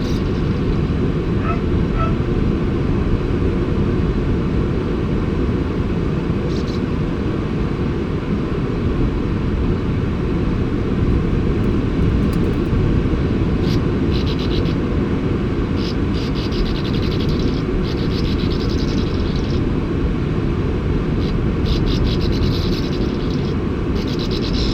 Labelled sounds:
Sand Martin (Riparia riparia)